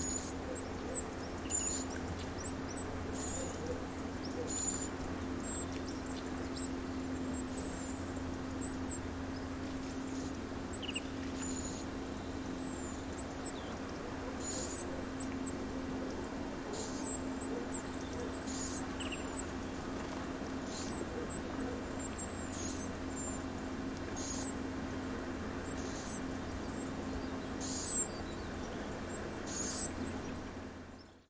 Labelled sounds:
European Robin (Erithacus rubecula)